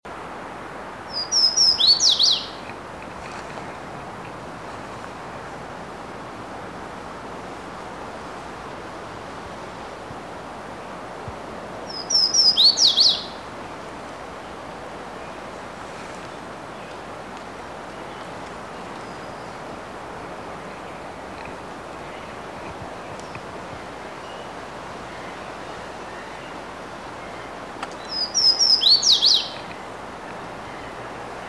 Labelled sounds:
Swainson's Warbler (Limnothlypis swainsonii)
- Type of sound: song
- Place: Jakes Landing Road, Cape May County, NJ, United States
- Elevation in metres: 2
- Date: 2002-05-03